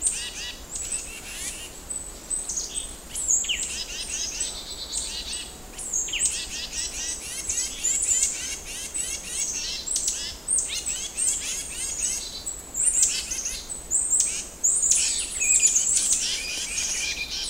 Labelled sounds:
Tufted Titmouse (Baeolophus bicolor)